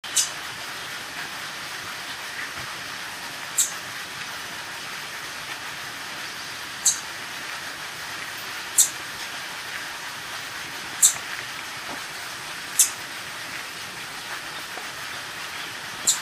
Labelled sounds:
Swallow Tanager (Tersina viridis)
- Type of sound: call
- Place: Nerópolis, Goiás-Fundação Paulo de Tarso, Brazil
- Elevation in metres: 850
- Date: 2017-08-12 07:50